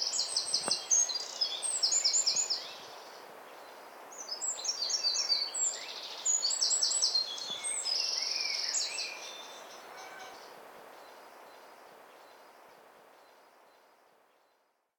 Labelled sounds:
Eurasian Wren (Troglodytes troglodytes)
- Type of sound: song